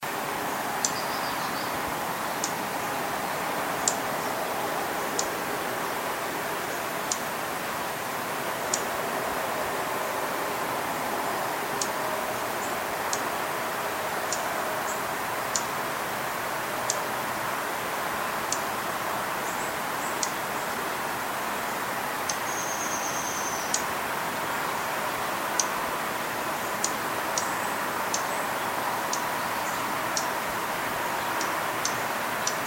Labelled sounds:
Dark-eyed Junco (Junco hyemalis)
- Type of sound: call
- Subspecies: hyemalis
- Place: Yard, Croton, New York, United States
- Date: 2013-11-02 8:20